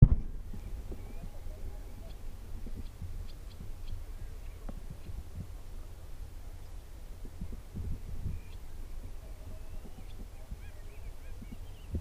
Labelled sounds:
Barn Swallow (Hirundo rustica)
- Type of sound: flight call
- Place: lora del río, sevilla, andalucía, Spain
- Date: 2014-03-08
- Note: A bird flying near night. Mediterranean mixed forest with bushes too. Un pájaro solitario volando casi de noche. Bosque mediterráneo de olivos, pinos y encinas con gran cantidad de matorrales de jara, mirto y otras especies